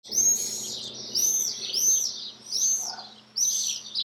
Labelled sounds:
Common Swift (Apus apus)
- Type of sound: song
- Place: Golino, Locarno, Ticino, Switzerland
- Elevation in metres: 260
- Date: 2017-06-16 08:30